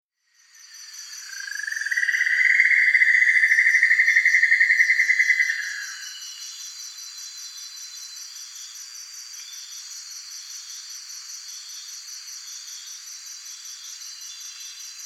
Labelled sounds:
Cinnamon-throated Woodcreeper (Dendrexetastes rufigula)
- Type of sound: song
- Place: ACTS Explornapo, Loreto, Peru
- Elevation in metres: 120
- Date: 2010-07-23 18:30